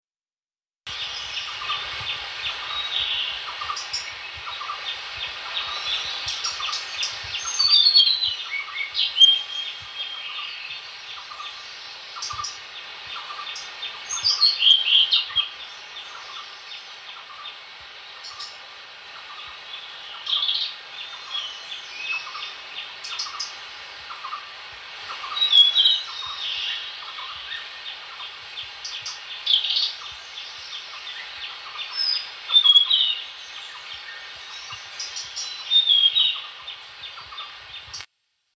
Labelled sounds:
Hainan Blue Flycatcher (Cyornis hainanus)
- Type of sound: song
- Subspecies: klossi
- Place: Deo Nui San, Vietnam
- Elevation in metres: 1500